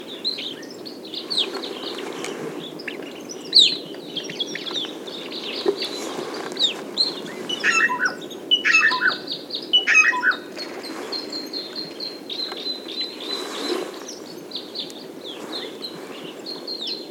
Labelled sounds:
Evening Grosbeak (Hesperiphona vespertina)
- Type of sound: call, flight call
- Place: Grassy Hollow, Angeles National Forest, Los Angeles County, California, United States
- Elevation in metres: 2200
- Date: 2020-01-25 07:57
- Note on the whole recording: Type 1 evening grosbeak flight calls, trills, and other vocalizations. There are also some type 2 calls on this recording. Habitat: open Jeffrey pine and white fir forest. Type 2 red crossbills were also singing during the recording. Equipment: Sony PCM-M10, Sennheiser ME62, and a Telinga 22 inch parabola hand-held